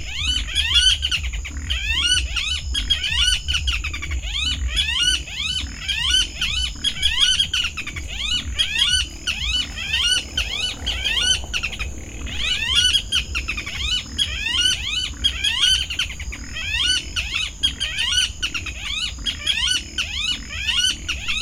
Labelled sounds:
Blackish Rail (Pardirallus nigricans)
- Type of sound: alarm call